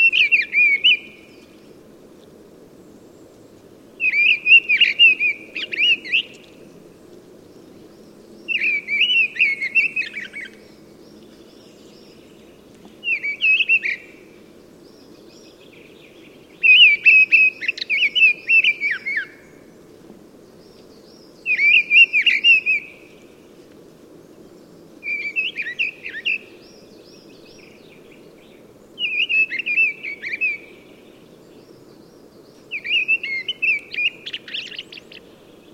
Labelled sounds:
Mistle Thrush (Turdus viscivorus)
- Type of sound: song